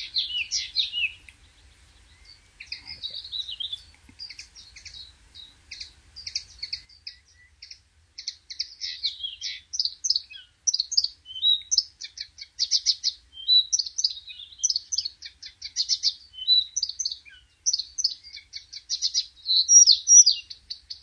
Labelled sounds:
Blyth's Reed Warbler (Acrocephalus dumetorum)
- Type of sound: song